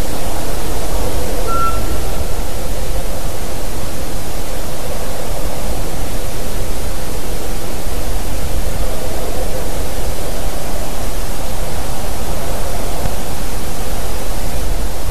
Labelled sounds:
Eurasian Pygmy Owl (Glaucidium passerinum)